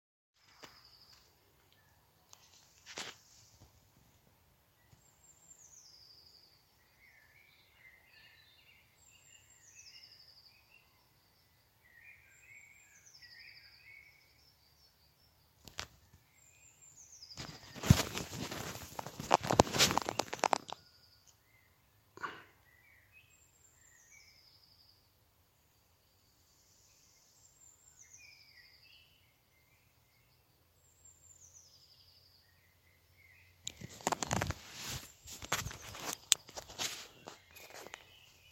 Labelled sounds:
Eurasian Blue Tit (Cyanistes caeruleus)
- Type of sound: song
- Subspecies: caeruleus
- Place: Gmina Chrzanów (near Płaza), Powiat chrzanowski, Małopolskie, Poland
- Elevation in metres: 360
- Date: 2021-05-23 16:00